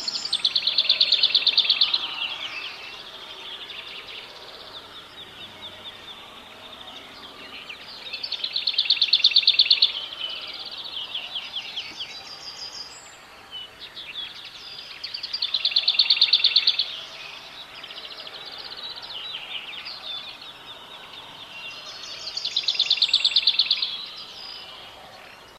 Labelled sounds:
Lesser Whitethroat (Curruca curruca)
- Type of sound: song